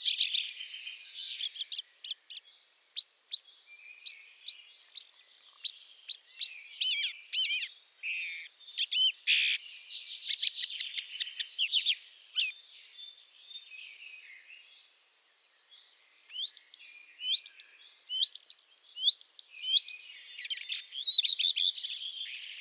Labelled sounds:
Red-backed Shrike (Lanius collurio)